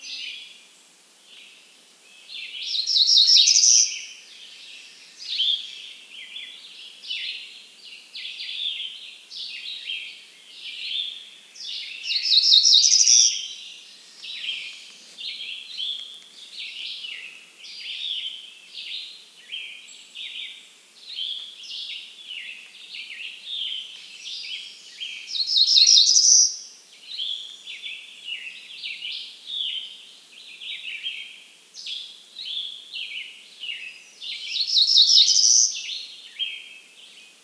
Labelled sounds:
Cerulean Warbler (Setophaga cerulea)
- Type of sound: song